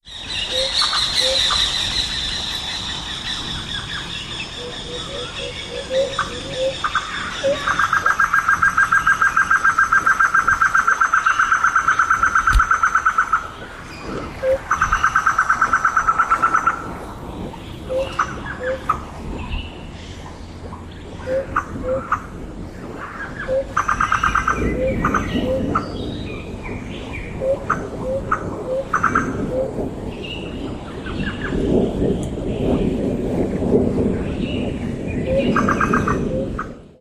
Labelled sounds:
Black Laughingthrush (Melanocichla lugubris)
- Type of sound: song
- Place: Fraser's Hill, Pahang, Malaysia
- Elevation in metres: 800
- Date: 2013-02-11 11:30